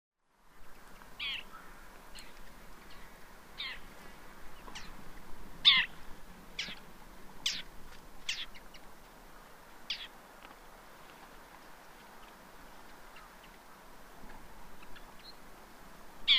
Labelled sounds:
Red-tailed Shrike (Lanius phoenicuroides)
- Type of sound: call
- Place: Topar, Kazakhstan
- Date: 2023-05-25 12:00